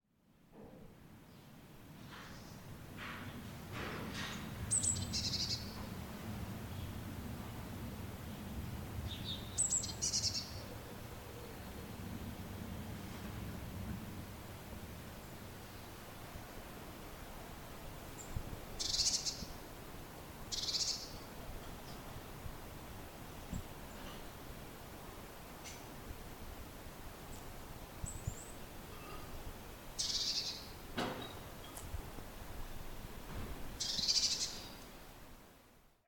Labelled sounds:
Eurasian Blue Tit (Cyanistes caeruleus)
- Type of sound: call, song
- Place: Fara San Martino, Provincia di Chieti, Abruzzo, Italy
- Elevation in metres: 440
- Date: 2022-08-16 06:00
- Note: Singing from a small garden in the town of Fara